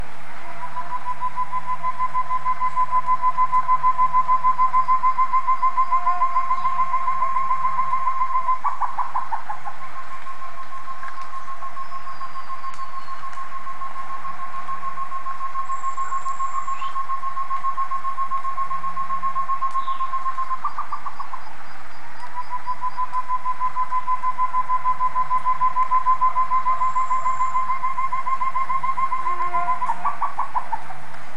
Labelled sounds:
Short-tailed Antthrush (Chamaeza campanisona)
- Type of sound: song
- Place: Salete, Santa Catarina, Brazil
- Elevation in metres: 550
- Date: 2010-11-21 08:36